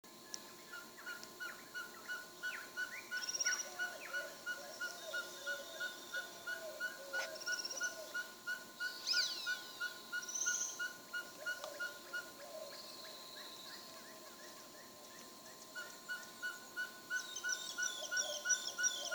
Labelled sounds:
Ferruginous Pygmy Owl (Glaucidium brasilianum)
- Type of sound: call
- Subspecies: ridgwayi
- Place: Col. Santa Monica, San Pedro Sula, Cortés, Honduras
- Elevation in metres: 80
- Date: 2015-04-30 11:00